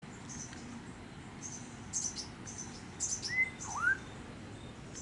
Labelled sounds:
Whiskered Wren (Pheugopedius mystacalis)
- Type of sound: song
- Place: Sabaneta, Antioquia, Colombia
- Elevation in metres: 2200
- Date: 2018-12-27 10:00
- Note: At 0:03 I think it was walking on the ground. There was some hummingbirds singing too